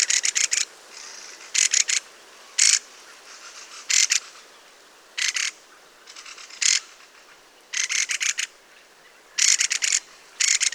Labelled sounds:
Mistle Thrush (Turdus viscivorus)
- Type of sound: call